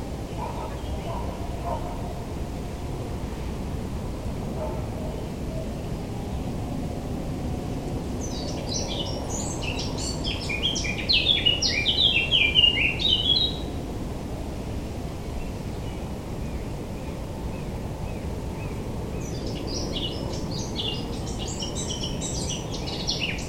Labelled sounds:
Eurasian Blackcap (Sylvia atricapilla)
- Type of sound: song